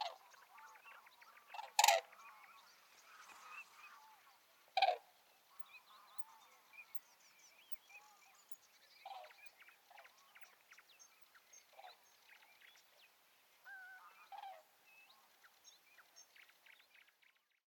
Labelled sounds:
Common Crane (Grus grus)
- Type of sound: flight call